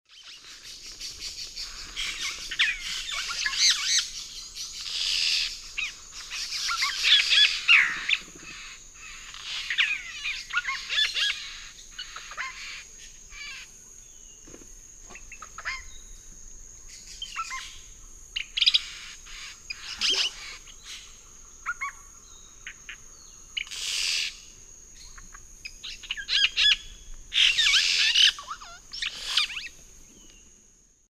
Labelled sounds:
Yellow-rumped Cacique (Cacicus cela)
- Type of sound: call, calls
- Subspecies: cela
- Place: Sucumbíos: 'La Selva Jungle Lodge', n bank Río Napo, Ecuador
- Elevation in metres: 220